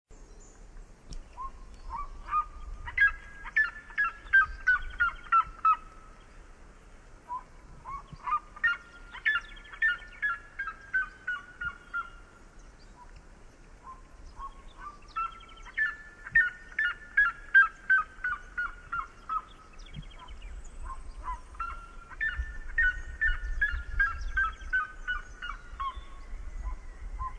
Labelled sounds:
Red-legged Seriema (Cariama cristata)
- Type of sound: call
- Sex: female, male
- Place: Quebrada del Gallinato, La Caldera, Salta, -24.40, -65.20, Argentina
- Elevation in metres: 1300
- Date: 1999-11-20 16:00
- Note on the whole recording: Calls of at least two seriemas (unknown sex) in a woody ravine. In the second part the birds were more distant